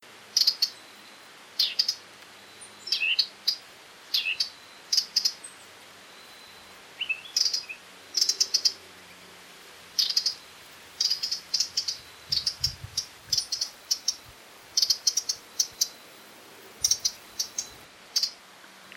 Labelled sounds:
Moustached Wren (Pheugopedius genibarbis)
- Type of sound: alarm call, call
- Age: adult
- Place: Cristianópolis, Fazenda Marco Polo - Goiás, Brazil
- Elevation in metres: 800
- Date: 2022-07-09 10:38